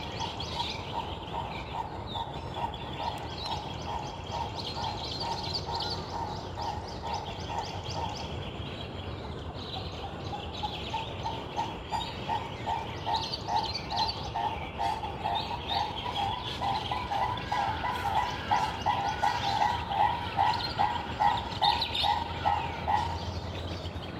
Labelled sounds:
Purple-crested Turaco (Gallirex porphyreolophus)
- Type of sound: call
- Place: Pigeon Valley, South Africa
- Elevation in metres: 100
- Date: 2016-09-15 09:30
- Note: Three birds heard calling in a forest, recording ending with two calling in a duet